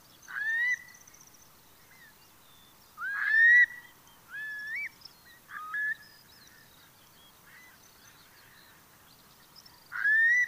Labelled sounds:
Eurasian Curlew (Numenius arquata)
- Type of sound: nocturnal flight call